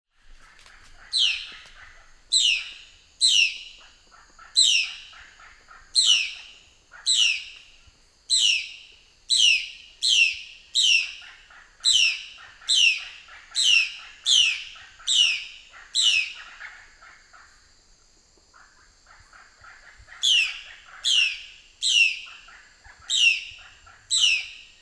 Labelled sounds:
Violaceous Jay (Cyanocorax violaceus)
- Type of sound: call
- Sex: male
- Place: Sendero Belisario, Yasuní NP, Orellana, Ecuador
- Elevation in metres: 240
- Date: 2018-04-04 10:54
- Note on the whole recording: Group of 3 jays moving through the canopy of tall secondary or selectively cut old-growth forest